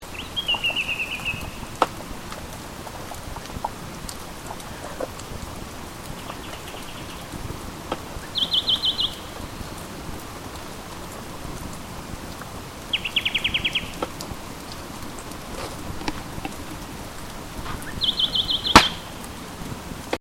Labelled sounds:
White-winged Robin (Peneothello sigillata)
- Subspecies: quadrimaculata
- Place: Grasberg, Freeport, Snow Mts, Papua, Indonesia
- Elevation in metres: 3800
- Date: 2000-08-05 05:30